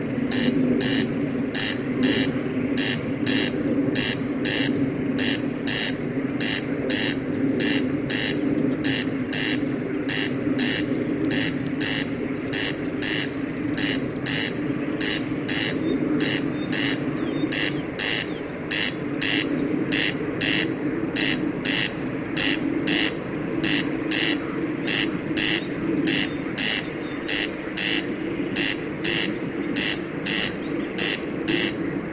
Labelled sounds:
Corn Crake (Crex crex)
- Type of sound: call
- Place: Bemmel, Lingewaard, Gelderland, Netherlands
- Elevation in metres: 10
- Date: 2018-06-01 00:05